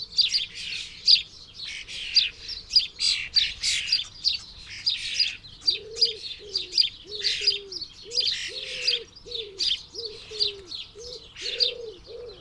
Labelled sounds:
Common Starling (Sturnus vulgaris)
- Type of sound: call, flight call
- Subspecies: vulgaris
- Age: juvenile
- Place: Ryedale District (near Helperthorpe), North Yorkshire, England, United Kingdom
- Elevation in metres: 80
- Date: 2019-06-03 05:02